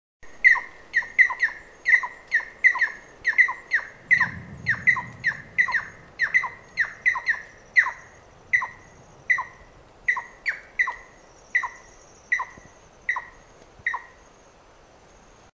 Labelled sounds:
Little Wood Rail (Aramides mangle)
- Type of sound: song
- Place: Reserva Biológica de Serra Negra, state of Pernambuco, Brazil
- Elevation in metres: 800
- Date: 2008-02-12 18:00
- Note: Caatinga Habitat durinh raining season, 250 Km from the coast